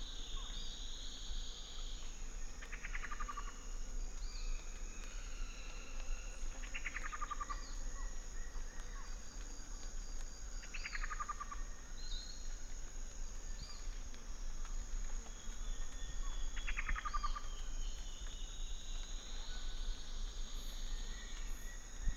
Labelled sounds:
Manu Antbird (Cercomacra manu)
- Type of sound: song